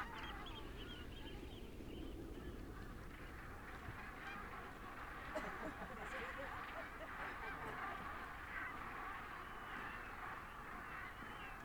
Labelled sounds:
Brant Goose (Branta bernicla)